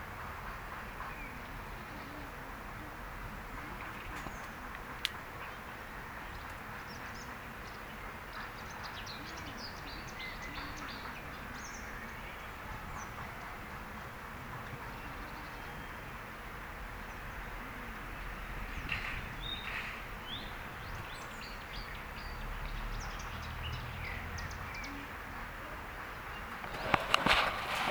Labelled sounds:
Marsh Warbler (Acrocephalus palustris)